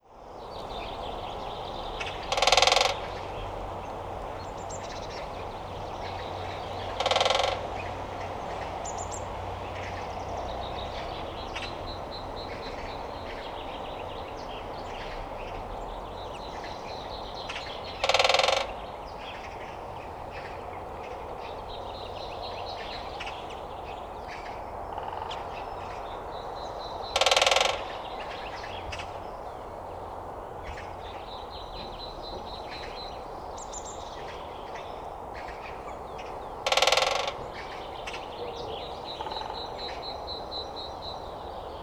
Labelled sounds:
Great Spotted Woodpecker (Dendrocopos major)
- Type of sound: drumming
- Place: Umeå stad, Västerbottens län, Sweden
- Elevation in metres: 10
- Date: 2017-04-07 07:30
- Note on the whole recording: Drumming on top of a steeple (Backens kyrka)